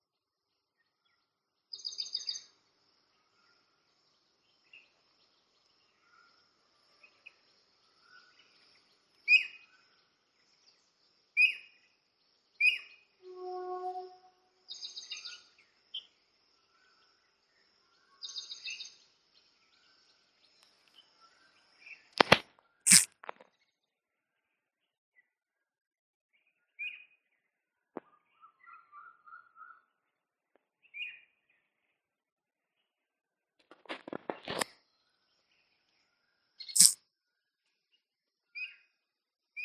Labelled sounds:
Jacobin Cuckoo (Clamator jacobinus)
- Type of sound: song
- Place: BHUSAWAL THERMAL POWER STATION, DEEPNAGAR, India
- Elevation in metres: 220
- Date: 2017-07-10